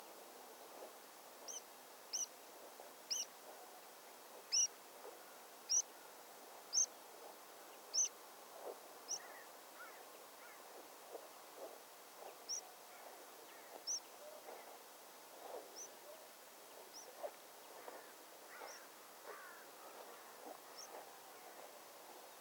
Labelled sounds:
Water Pipit (Anthus spinoletta)
- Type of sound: call, flight call
- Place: Albussac, Corrèze, Nouvelle-Aquitaine, France
- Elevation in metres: 500
- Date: 2020-10-30 09:54